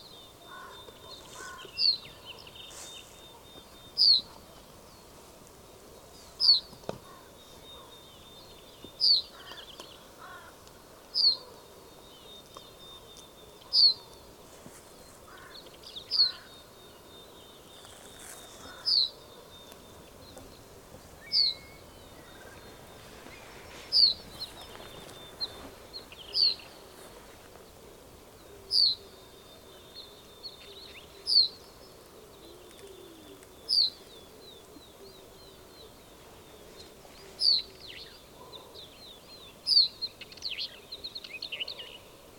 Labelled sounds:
Pine Bunting (Emberiza leucocephalos)
- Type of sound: call